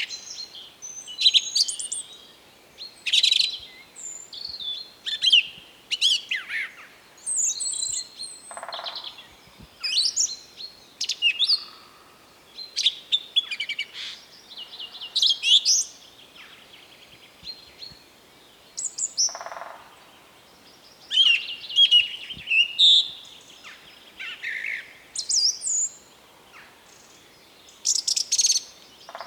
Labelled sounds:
Song Thrush (Turdus philomelos)
- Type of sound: song